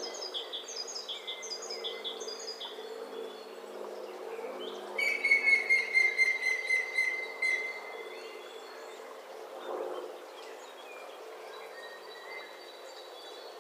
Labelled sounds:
Grey-headed Woodpecker (Picus canus)